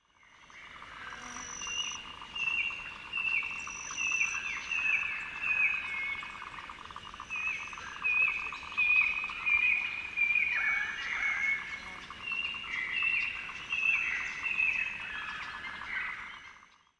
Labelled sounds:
Brush Cuckoo (Cacomantis variolosus)
- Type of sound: song
- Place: Coorongooba campground, Wollemi NP, New South Wales, Australia
- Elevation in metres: 280
- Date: 2013-10-25 07:00
- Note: Descending song phrases